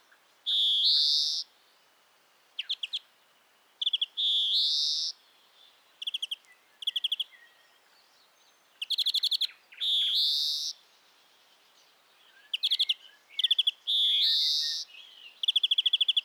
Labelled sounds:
European Greenfinch (Chloris chloris)
- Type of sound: song